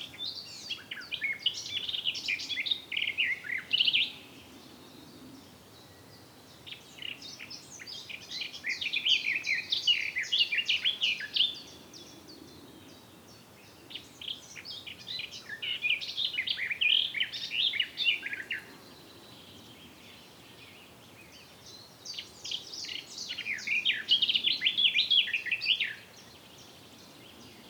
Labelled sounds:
Garden Warbler (Sylvia borin)
- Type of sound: song